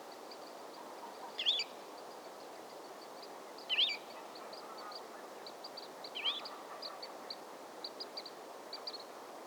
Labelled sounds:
Pacific Golden Plover (Pluvialis fulva)
- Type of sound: nocturnal flight call, song
- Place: Zavkhan, Uvs, Mongolia
- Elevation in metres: 1100
- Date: 2022-09-06 06:00